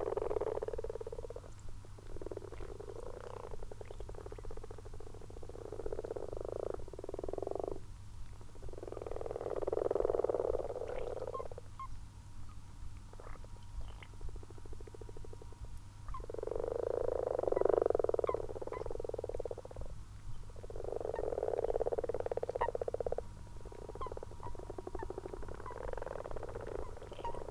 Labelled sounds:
Common Frog (Rana temporaria)
- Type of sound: advertisement call